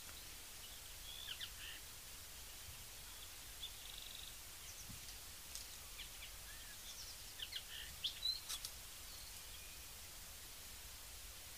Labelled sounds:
Common Linnet (Linaria cannabina)